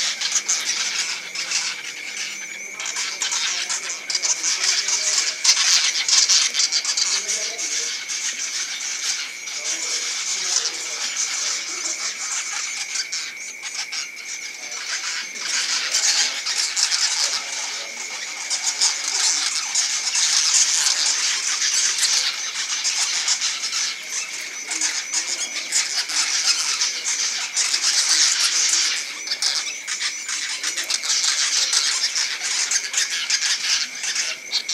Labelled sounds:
Cave Swiftlet (Collocalia linchi)
- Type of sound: call